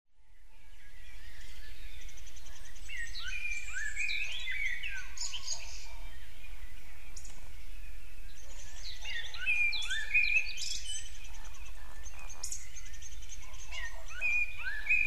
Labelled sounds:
Common Blackbird (Turdus merula)
- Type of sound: song
- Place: Laskowiec, Podlaskie Voivodeship, Poland
- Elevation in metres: 100
- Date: 2022-04-23 19:30
- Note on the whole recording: Recorded with Wildlife Acoustics Song Meter SM4